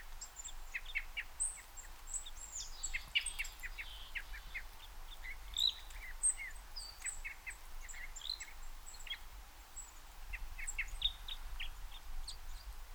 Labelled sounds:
Red Crossbill (Loxia curvirostra)